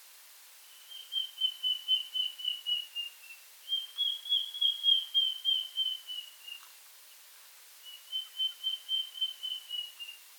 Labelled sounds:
Black-faced Antbird (Myrmoborus myotherinus)
- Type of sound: song